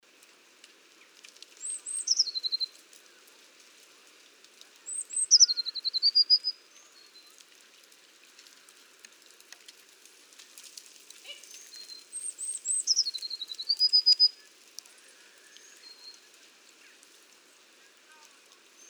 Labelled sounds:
Eurasian Blue Tit (Cyanistes caeruleus)
- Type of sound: song
- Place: Rozenbroeken, Gent, Oost-Vlaanderen, Belgium
- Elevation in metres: 10
- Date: 2012-02-09